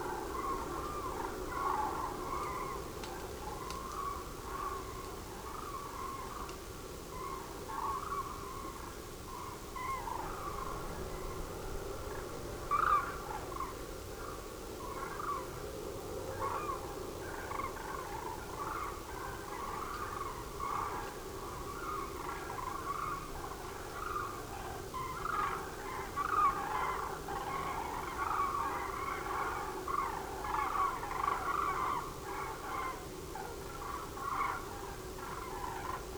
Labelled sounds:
Common Crane (Grus grus)
- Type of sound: nocturnal flight call
- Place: Guerfand, Saône-et-Loire, Bourgogne-Franche-Comté, France
- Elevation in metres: 200
- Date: 2020-11-19 21:30
- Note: migrating